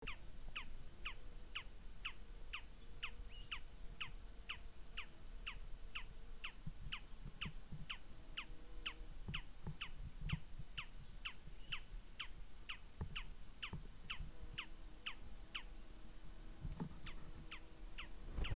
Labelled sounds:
Ampay Tapaculo (Scytalopus whitneyi)
- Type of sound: song
- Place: Bosque Ampay, Abancay, Apurímac, Peru
- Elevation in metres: 2800
- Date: 2011-11-17 10:30